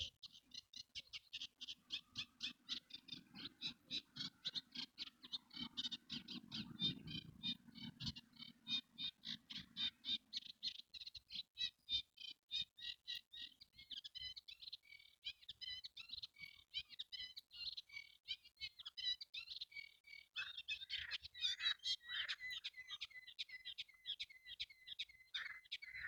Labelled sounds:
Eurasian Reed Warbler (Acrocephalus scirpaceus)
- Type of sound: song